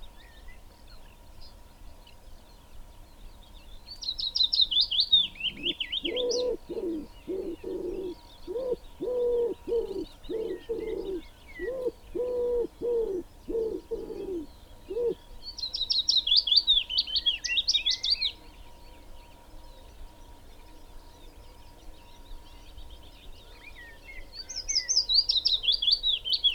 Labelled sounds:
Willow Warbler (Phylloscopus trochilus)
- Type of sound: song